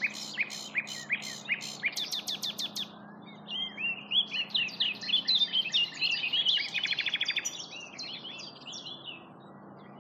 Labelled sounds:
Common Nightingale (Luscinia megarhynchos)
- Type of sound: song